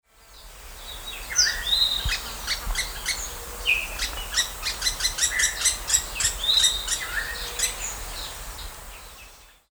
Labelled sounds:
Scarlet-backed Woodpecker (Veniliornis callonotus)
- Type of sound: call
- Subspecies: callonotus
- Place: Esmeraldas: Playa de Oro, village and vicinity, Río Santiago, Ecuador
- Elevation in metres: 60
- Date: 1997-12-03